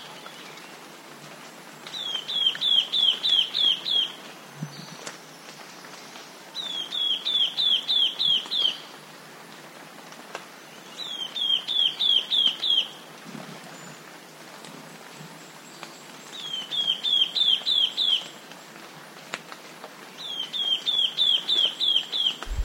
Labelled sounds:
Yungas Antwren (Myrmotherula grisea)